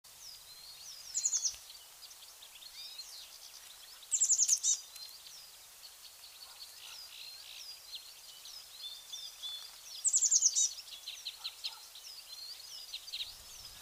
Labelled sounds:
Eurasian Blue Tit (Cyanistes caeruleus)
- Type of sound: call
- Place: refugio de la serpiente, estepa, Sevilla, Andalucía, Spain
- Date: 2015-12-21